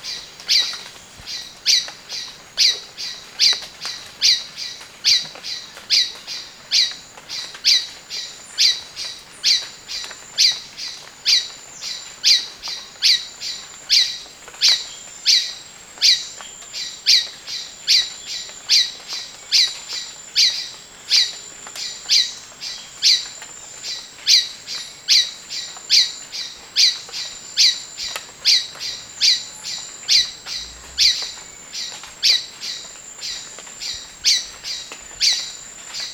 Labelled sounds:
White-whiskered Hermit (Phaethornis yaruqui)
- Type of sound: song